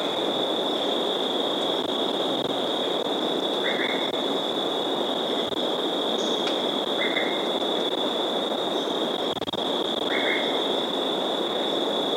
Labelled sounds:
Schwartz's Antthrush (Chamaeza turdina)